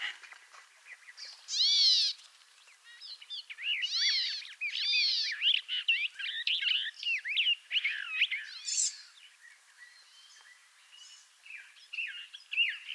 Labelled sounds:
Grey Thrasher (Toxostoma cinereum)